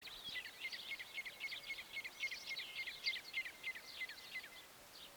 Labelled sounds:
Grey Francolin (Ortygornis pondicerianus)
- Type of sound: call
- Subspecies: mecranensis
- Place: Al Sikak, Al Udayd, Eastern Province, Saudi Arabia
- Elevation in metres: 10
- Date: 2021-04-30 09:00
- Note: Subspecies based on photos taken today as well